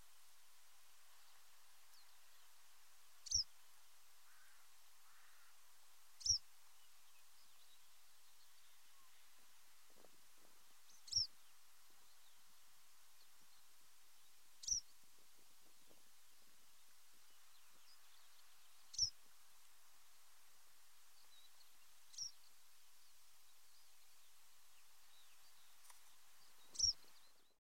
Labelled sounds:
Eastern Yellow Wagtail (Motacilla tschutschensis)
- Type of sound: call